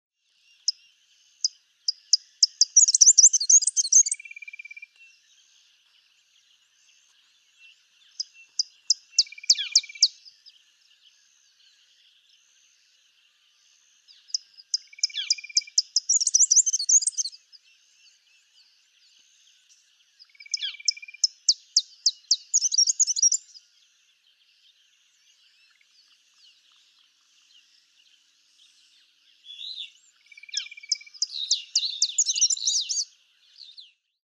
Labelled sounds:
Black-bellied Sunbird (Cinnyris nectarinioides)